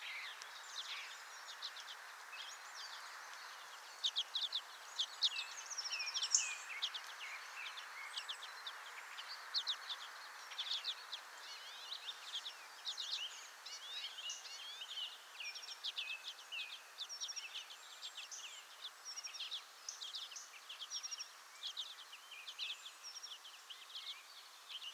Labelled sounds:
Lesser Redpoll (Acanthis cabaret)
- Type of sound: flight call